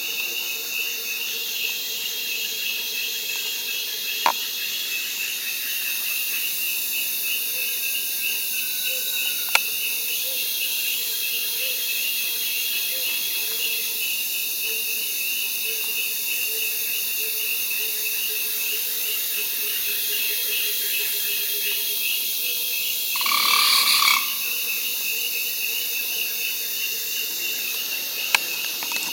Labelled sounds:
Rufous-sided Broadbill (Smithornis rufolateralis)
- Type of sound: display